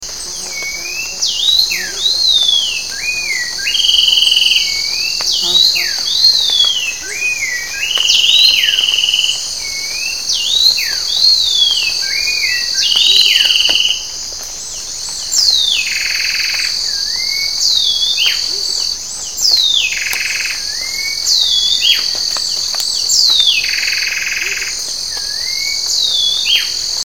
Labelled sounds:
Coraya Wren (Pheugopedius coraya)
- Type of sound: song
- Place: Saül, French Guiana
- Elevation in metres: 230
- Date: 2005-12-29